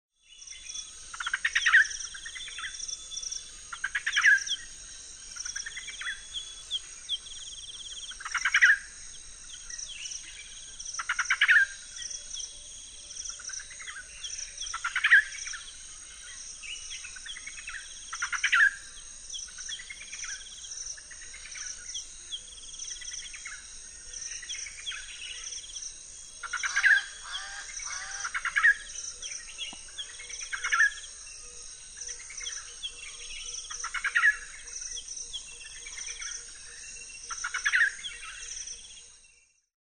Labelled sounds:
Little Greenbul (Eurillas virens)
- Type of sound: song
- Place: Ebekawopa (Abrafo)--"stingless bee center" forest patch, Ghana
- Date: 2022-03-28 06:00